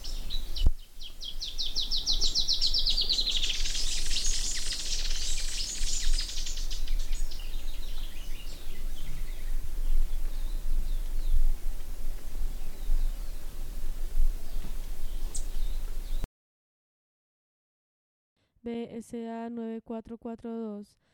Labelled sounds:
Black-crested Warbler (Myiothlypis nigrocristata)